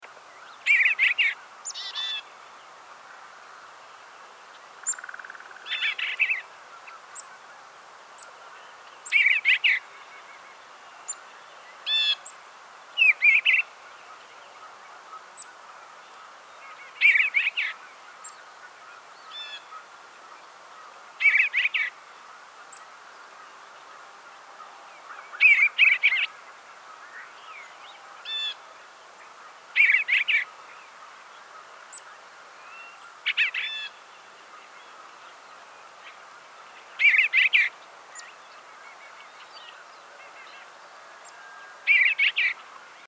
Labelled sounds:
Eastern Bluebird (Sialia sialis)
- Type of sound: call
- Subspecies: sialis
- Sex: male
- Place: Cobb Lake area, Norvell Township, Jackson County, Michigan, United States
- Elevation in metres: 300
- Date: 2017-02-20 09:53